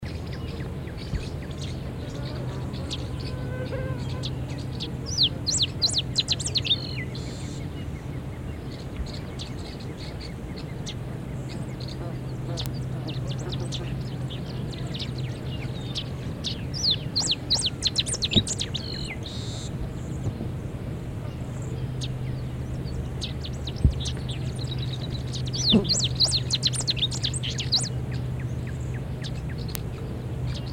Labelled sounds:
Chestnut-throated Seedeater (Sporophila telasco)
- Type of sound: song
- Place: AM Ecuador Guayas: 3 km E Pacoa Beach
- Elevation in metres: 10
- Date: 1998-01-03